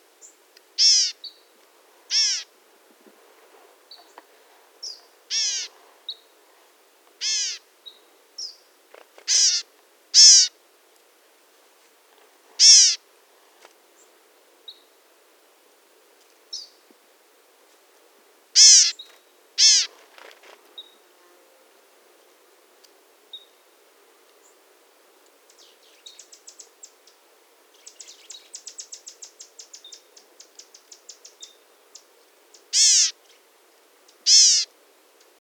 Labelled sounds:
Black-capped Gnatcatcher (Polioptila nigriceps)
- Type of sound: call